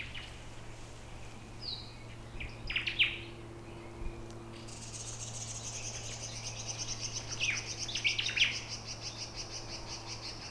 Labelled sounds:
Omao (Myadestes obscurus)
- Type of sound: song